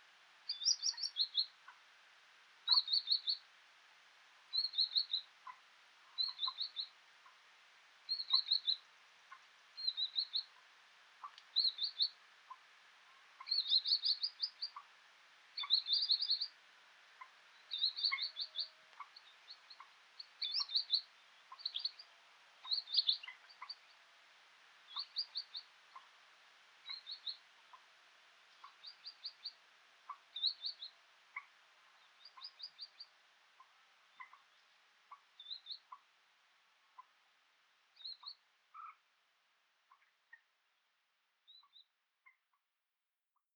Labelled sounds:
Green Sandpiper (Tringa ochropus)
- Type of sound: flight call